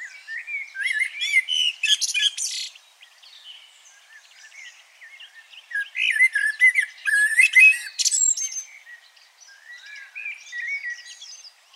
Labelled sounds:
Common Blackbird (Turdus merula)
- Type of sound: song